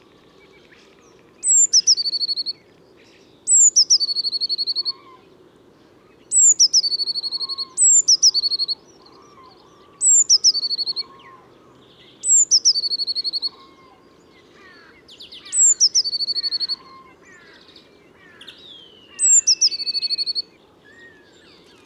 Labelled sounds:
Eurasian Blue Tit (Cyanistes caeruleus)
- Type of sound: song
- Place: Penderi, Valles pagasts, Latvia
- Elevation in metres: 40
- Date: 2007-03-18 07:56
- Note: Second bird of two. The other one XC698360